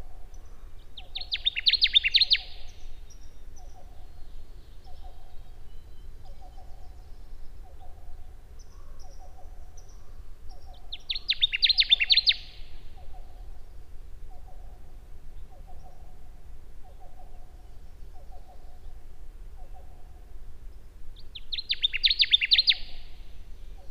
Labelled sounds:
Connecticut Warbler (Oporornis agilis)
- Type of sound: song